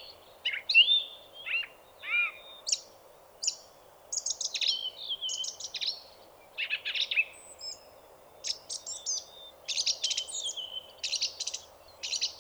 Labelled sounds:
Song Thrush (Turdus philomelos)
- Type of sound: song